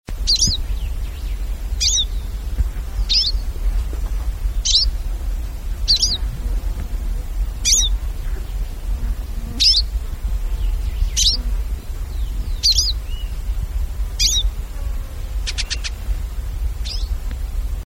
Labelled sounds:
Hooded Siskin (Spinus magellanicus)
- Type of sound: call
- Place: Catamarca: 680 m SSW La Silleta, Argentina
- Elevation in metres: 2100
- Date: 2022-11-26 09:14